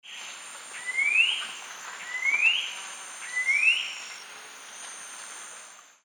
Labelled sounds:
Grey-headed Cuckooshrike (Edolisoma schisticeps)
- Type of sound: song
- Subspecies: reichenowi
- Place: Frieda River Plains, East Sepik Province, Papua New Guinea
- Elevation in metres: 50
- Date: 2010-06-12 07:30